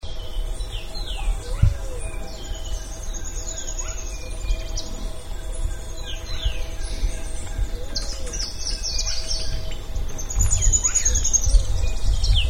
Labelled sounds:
Blackish Tapaculo (Scytalopus latrans)
- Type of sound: song
- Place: San Bernardo (Cundinamarca), Colombia
- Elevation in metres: 2500
- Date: 2008-08-03